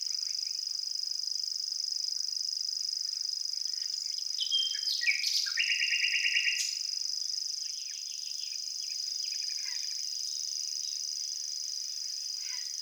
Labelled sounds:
Common Grasshopper Warbler (Locustella naevia)
- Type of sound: song